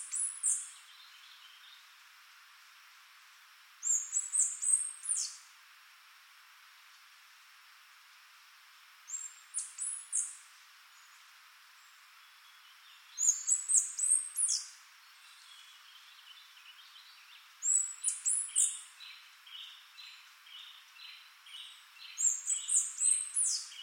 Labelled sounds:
Chestnut-capped Brushfinch (Arremon brunneinucha)